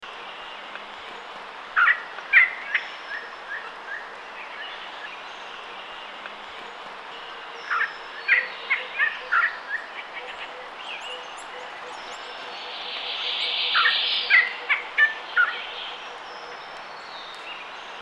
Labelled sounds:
Olive-headed Greenbul (Arizelocichla olivaceiceps)
- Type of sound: song
- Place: Zomba Plateau, Southern Region, Malawi
- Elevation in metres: 1500
- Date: 2015-12-08 06:48